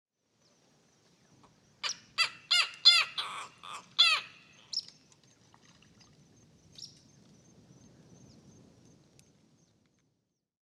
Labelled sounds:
Grey Go-away-bird (Crinifer concolor)
- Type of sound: call
- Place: Manyeleti Game Reserve, South Africa
- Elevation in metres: 360
- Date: 2023-08-30 08:30